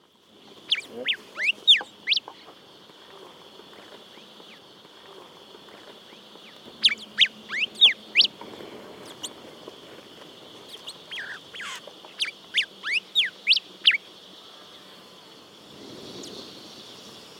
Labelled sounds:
Yellow Cardinal (Gubernatrix cristata)
- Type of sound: call, duet
- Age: adult
- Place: Mercedes Department, Corrientes, Argentina
- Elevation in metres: 70
- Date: 2022-12-14 10:00